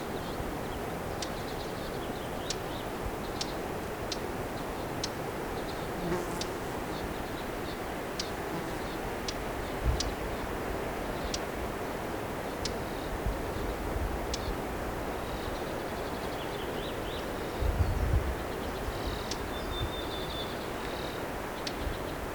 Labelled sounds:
Lesser Whitethroat (Curruca curruca)
- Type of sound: alarm call
- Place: Valsavarenche, Valle d'Aosta, Valle d'Aosta, Italy
- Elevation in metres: 2200
- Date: 2020-06-28 12:00